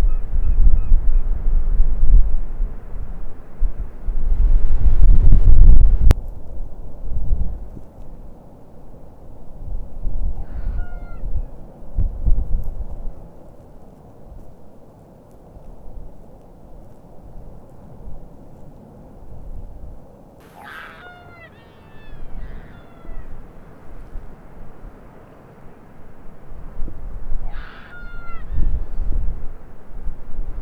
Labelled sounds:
Light-mantled Albatross (Phoebetria palpebrata)